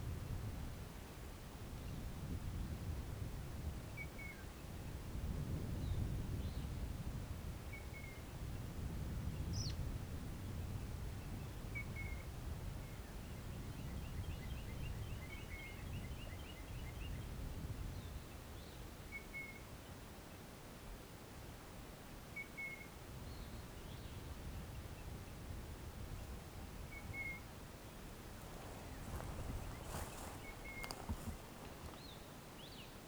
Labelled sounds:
Equatorial Antpitta (Grallaria saturata)
- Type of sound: call
- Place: Cerro Páramo de Miraflores, Colombia
- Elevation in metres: 3400
- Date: 2024-03-01 07:30